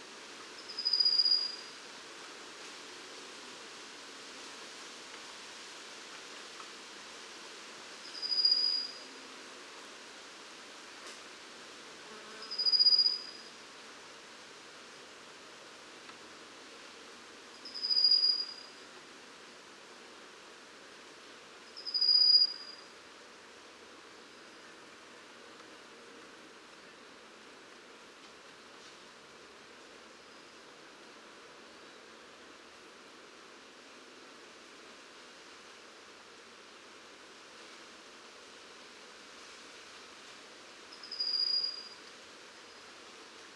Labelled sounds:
Rufous-faced Warbler (Abroscopus albogularis)
- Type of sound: song